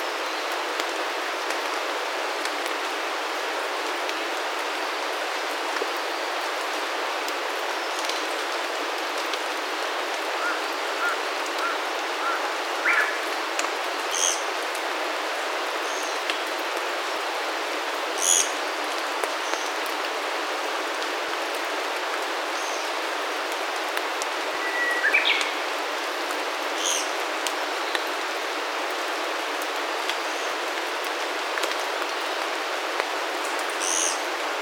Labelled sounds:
Japanese Pygmy Woodpecker (Yungipicus kizuki)
- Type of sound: song